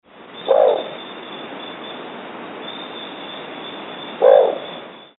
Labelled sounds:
Rusty-barred Owl (Strix hylophila)
- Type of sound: song
- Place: Muxfeldt, Alto Parana, Paraguay
- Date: 2001-10-26